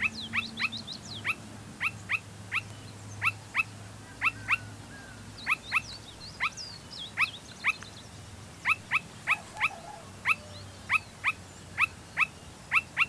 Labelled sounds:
Blackish Tapaculo (Scytalopus latrans)
- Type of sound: call